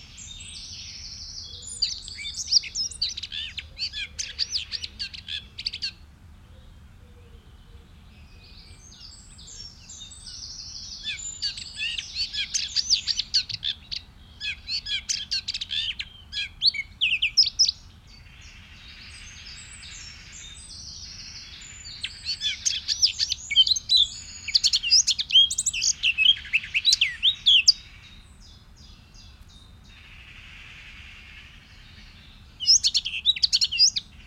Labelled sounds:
Eurasian Blackcap (Sylvia atricapilla)
- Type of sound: song